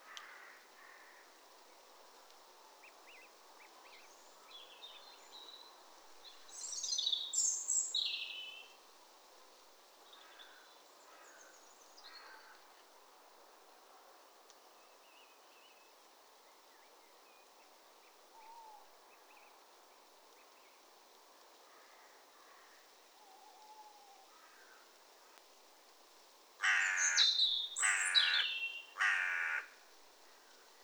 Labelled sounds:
Carrion Crow (Corvus corone)
- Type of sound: call